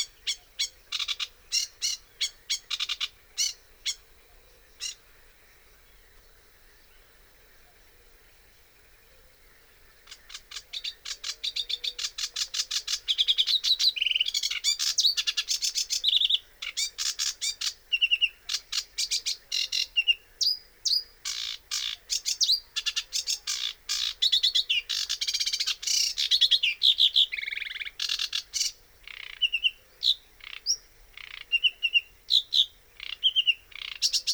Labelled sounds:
Sedge Warbler (Acrocephalus schoenobaenus)
- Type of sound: song